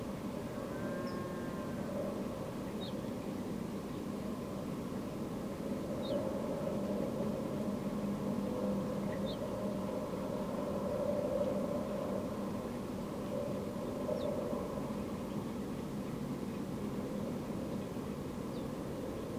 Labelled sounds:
Ortolan Bunting (Emberiza hortulana)
- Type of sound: nocturnal flight call
- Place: Maubeuge, Nord, Hauts-de-France, France
- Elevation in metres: 150
- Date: 2022-09-13 23:00